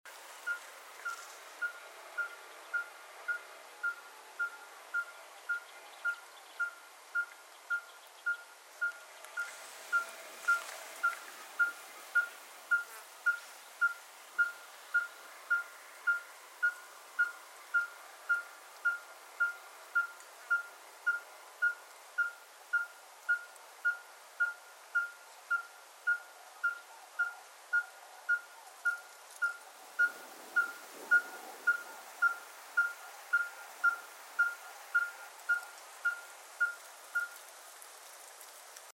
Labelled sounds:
Red-fronted Tinkerbird (Pogoniulus pusillus)
- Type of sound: song
- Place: Bale, Oromia, Ethiopia
- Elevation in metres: 1200
- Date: 2015-01-14 09:16
- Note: Singing from acacia tree